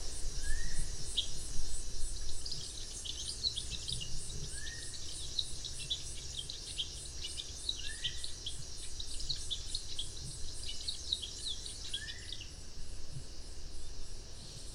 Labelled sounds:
Elegant Euphonia (Chlorophonia elegantissima)
- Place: Provincia de Puntarenas, Costa Rica
- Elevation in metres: 1200
- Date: 2022-04-12 10:00